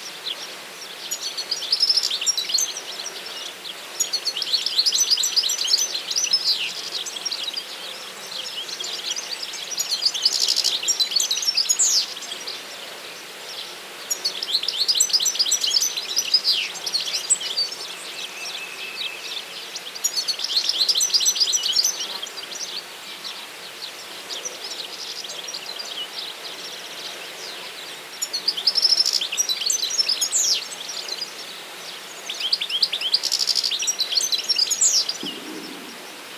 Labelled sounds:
European Goldfinch (Carduelis carduelis)
- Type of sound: song